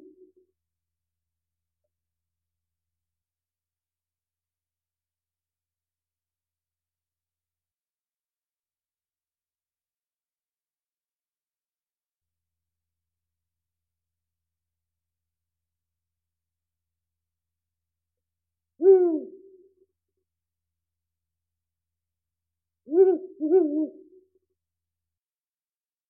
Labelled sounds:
Ural Owl (Strix uralensis)
- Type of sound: call